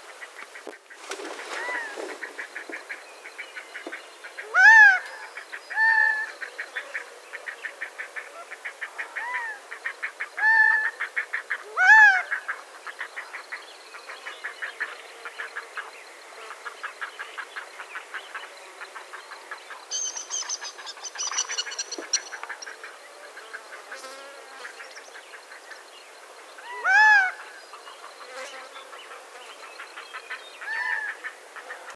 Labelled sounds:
Gambel's Quail (Callipepla gambelii)